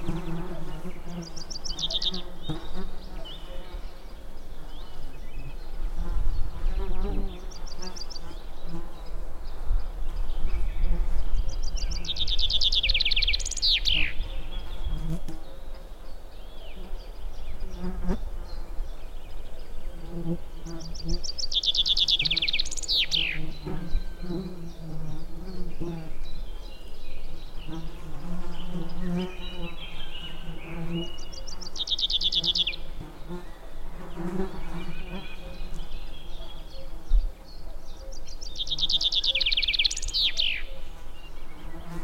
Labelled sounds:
Common Chaffinch (Fringilla coelebs)
- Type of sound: song